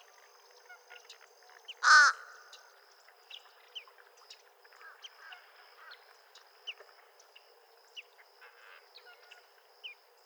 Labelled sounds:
Fish Crow (Corvus ossifragus)
- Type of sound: call